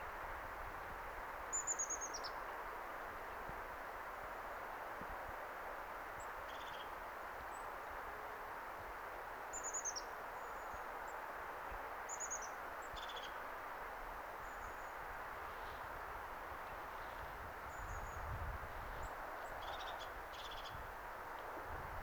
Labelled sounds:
European Crested Tit (Lophophanes cristatus)
- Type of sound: call
- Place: Karczma Borowa, Leszno, Wielkopolskie, Poland
- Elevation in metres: 130
- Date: 2020-12-26 12:20